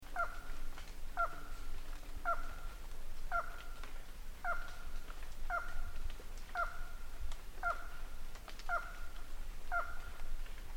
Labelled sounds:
Cryptic Forest Falcon (Micrastur mintoni)
- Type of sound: call, song
- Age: adult
- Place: Fazenda Fartura, Santana do Araguaia, Pará, Brazil
- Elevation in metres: 190
- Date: 2022-05-22 06:02